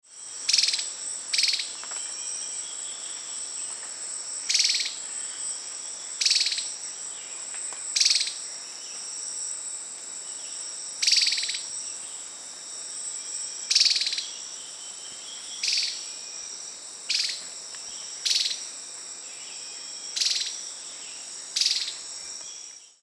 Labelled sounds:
Ferruginous-backed Antbird (Myrmoderus ferrugineus)
- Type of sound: call
- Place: Régina, montagne tortue, French Guiana
- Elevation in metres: 50
- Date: 2010-09-08